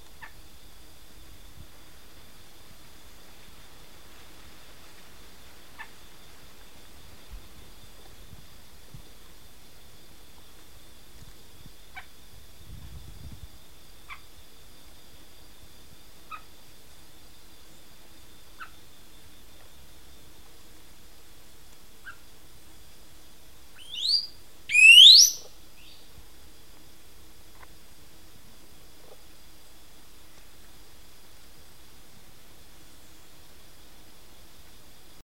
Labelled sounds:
Chestnut-capped Piha (Lipaugus weberi)